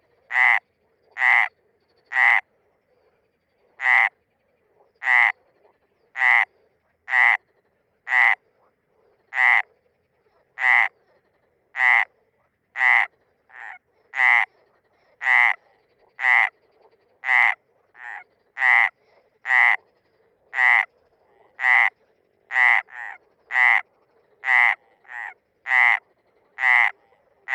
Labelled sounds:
Mediterranean Tree Frog (Hyla meridionalis)
- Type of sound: advertisement call